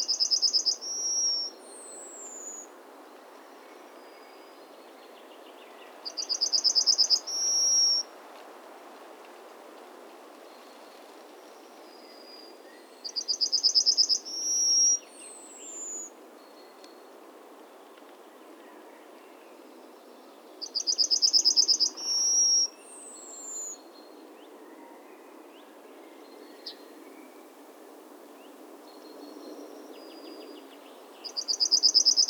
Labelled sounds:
Yellowhammer (Emberiza citrinella)
- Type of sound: song